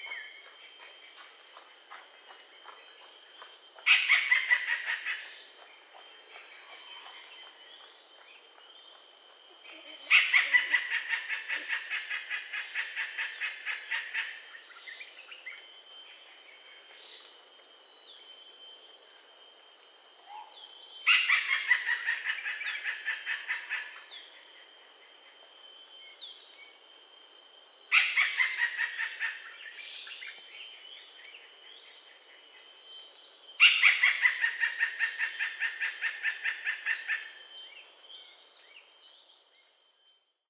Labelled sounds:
Stork-billed Kingfisher (Pelargopsis capensis)
- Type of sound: call